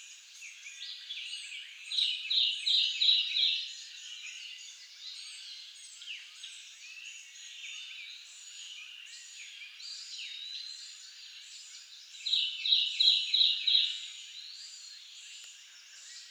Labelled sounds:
Kentucky Warbler (Geothlypis formosa)
- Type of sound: dawn song